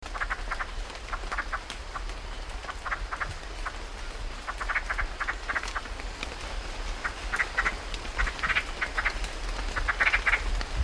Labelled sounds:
Song Wren (Cyphorhinus phaeocephalus)
- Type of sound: call
- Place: Loma Alta, Guayas, Ecuador
- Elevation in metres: 250
- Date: 2006-09-10 10:00